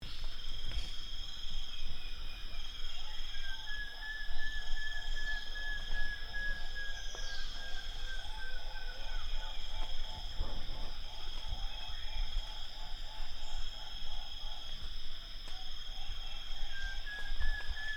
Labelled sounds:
Chocolate-backed Kingfisher (Halcyon badia)
- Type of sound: song
- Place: Mbolozoc, Wele-Nzas, Equatorial Guinea
- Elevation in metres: 600
- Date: 2014-12-14 09:30
- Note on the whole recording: Singing in mature secondary forest surrounded by a matrix of agricultural land. Seen earlier in the morning but not during recording session. 0:38 contains some microphone noise as I tried to readjust my position